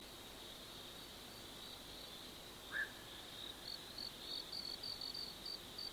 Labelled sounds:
Black-crowned Night Heron (Nycticorax nycticorax)
- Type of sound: flight call
- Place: Khomas Region, Namibia
- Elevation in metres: 1800
- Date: 2017-02-12 23:30